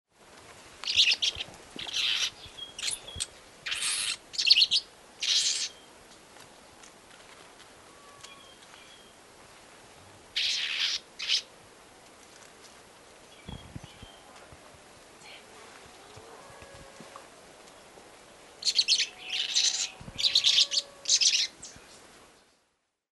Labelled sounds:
Small Tree Finch (Camarhynchus parvulus)
- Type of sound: song
- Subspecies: parvulus
- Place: Asilo de la Paz, Floreana, Galapagos, Ecuador
- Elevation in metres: 305
- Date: 2008-07-28 09:05